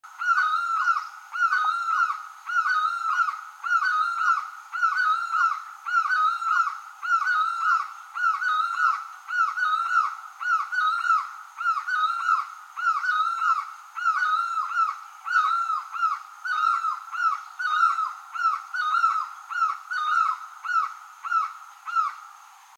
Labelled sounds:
Great Barbet (Psilopogon virens)
- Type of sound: song
- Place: Tambon Nam Nao, Amphoe Nam Nao, Chang Wat Phetchabun, Thailand
- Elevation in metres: 850
- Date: 2017-01-09 16:00